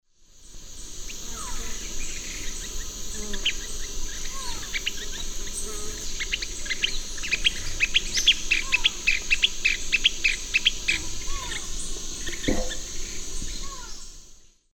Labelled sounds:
Yellow Tyrannulet (Capsiempis flaveola)
- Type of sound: song, alternate song
- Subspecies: cerula
- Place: Napo: Río Hollín 17 road km NE Archidona, Ecuador
- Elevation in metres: 750